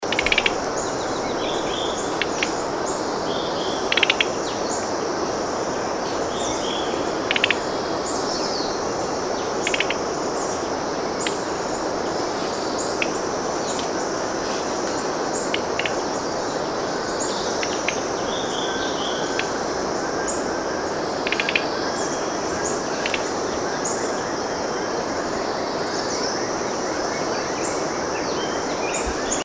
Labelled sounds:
Golden Bush Robin (Tarsiger chrysaeus)
- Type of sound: call
- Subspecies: chrysaeus
- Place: Zhemgang, Bhutan
- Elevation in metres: 1900
- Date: 2012-11-11 08:30
- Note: Bird moving through roadside brush, not seen